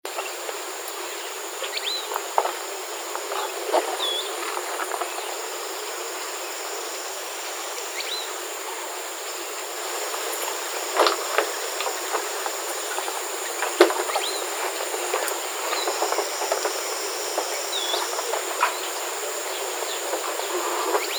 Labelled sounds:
Amazonian Scrub Flycatcher (Sublegatus obscurior)
- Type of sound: day song?
- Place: Sacha Lodge, Sucumbios, Ecuador
- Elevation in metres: 250
- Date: 2009-02-24 16:15